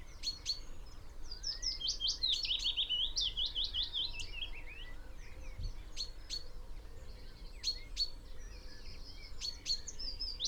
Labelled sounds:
Willow Warbler (Phylloscopus trochilus)
- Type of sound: song